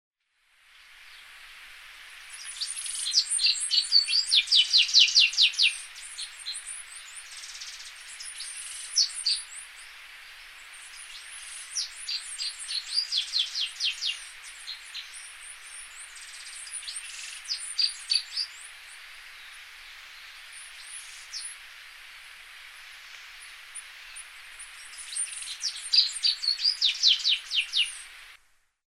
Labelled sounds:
Slaty Brushfinch (Atlapetes schistaceus)
- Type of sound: call, interaction calls
- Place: Páramo del Batallon, Tachira 2700 -, Venezuela
- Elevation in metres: 2900
- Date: 1996-12-18 06:00